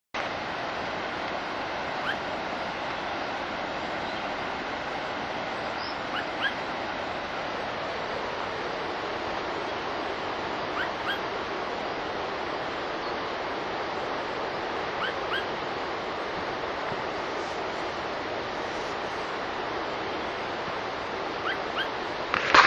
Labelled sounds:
Blackish Tapaculo (Scytalopus latrans)
- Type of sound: song
- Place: Baños de Agua Santa, Cantón Baños, Tungurahua, Ecuador
- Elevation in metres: 2401
- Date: 2016-04-25 16:03
- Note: uneven chirps, throughout the entire recording. 4/25.4:03pm.lowpoint